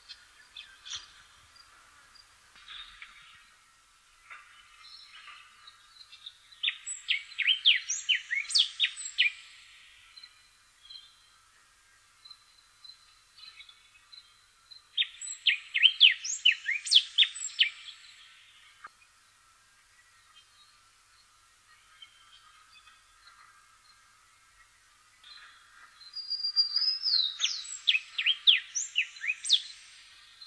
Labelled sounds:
Yellow Cardinal (Gubernatrix cristata)
- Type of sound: song